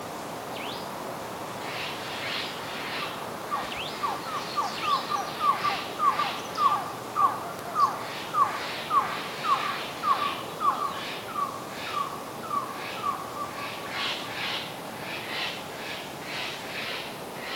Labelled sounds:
Mountain Trogon (Trogon mexicanus)
- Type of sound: song
- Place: Cerro San Felipe (La Cumbre), Oaxaca 2600 -, Mexico
- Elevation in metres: 2800
- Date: 2001-03-21 07:30